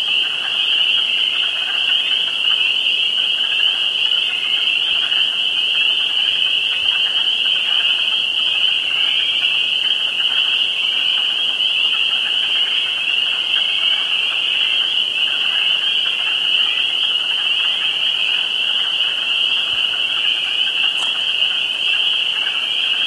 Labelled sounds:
Wood Frog (Boreorana sylvatica)
- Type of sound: advertisement call